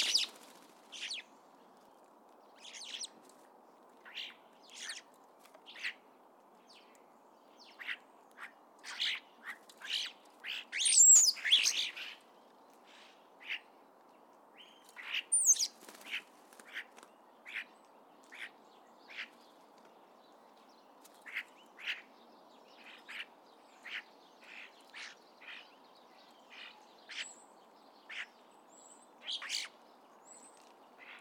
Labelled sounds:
Common Starling (Sturnus vulgaris)
- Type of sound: call